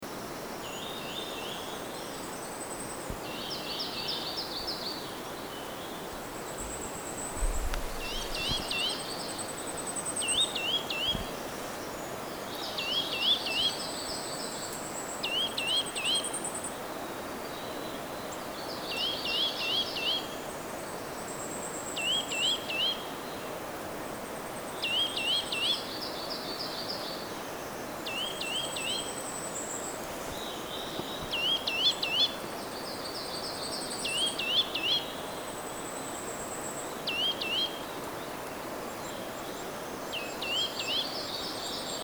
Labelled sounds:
Eurasian Nuthatch (Sitta europaea)
- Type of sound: song
- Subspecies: sinensis
- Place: Alishan Township, Chiayi County, Taiwan
- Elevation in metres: 3200
- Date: 2013-06-06 09:24